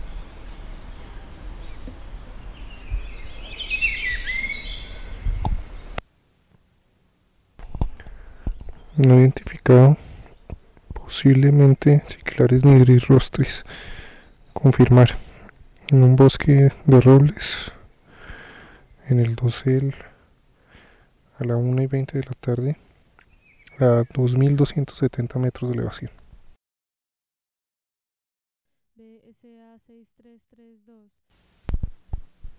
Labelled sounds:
Black-billed Peppershrike (Cyclarhis nigrirostris)